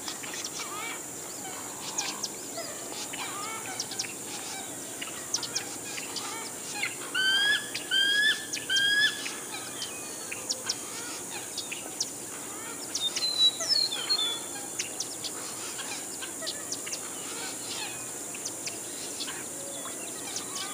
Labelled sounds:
Bald Eagle (Haliaeetus leucocephalus)
- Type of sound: call